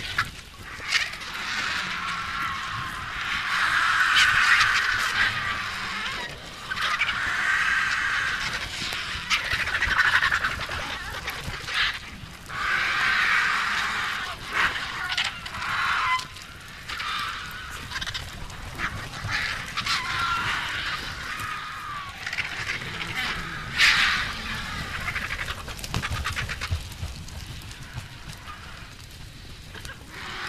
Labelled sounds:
Griffon Vulture (Gyps fulvus)
- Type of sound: call